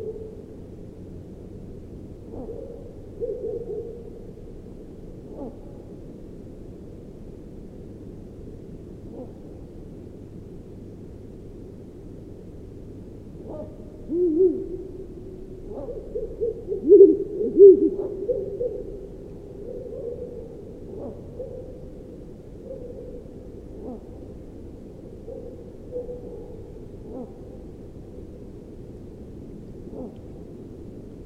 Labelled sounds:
Ural Owl (Strix uralensis)